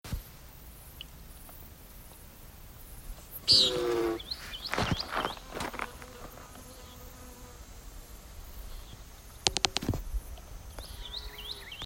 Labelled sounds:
Common Nighthawk (Chordeiles minor)
- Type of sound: flight call, boom over feathers when diving
- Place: Merkel, Jones County, Texas, United States
- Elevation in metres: 550
- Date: 2021-07-19 20:00